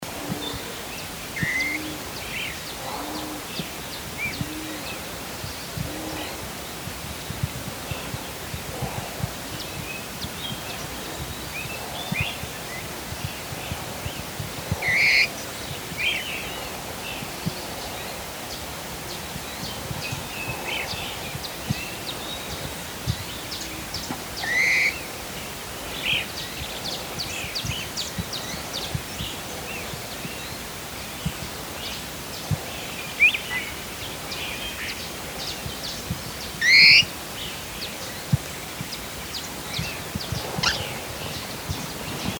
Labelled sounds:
Highland Elaenia (Elaenia obscura)
- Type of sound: call
- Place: Chuquisaca: Virquipampa Campamento, 14.2 km SE Padilla, Bolivia
- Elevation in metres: 2630
- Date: 2023-01-16 05:55